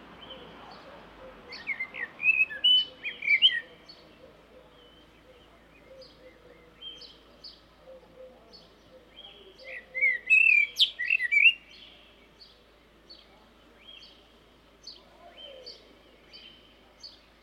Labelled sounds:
Common Blackbird (Turdus merula)
- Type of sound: song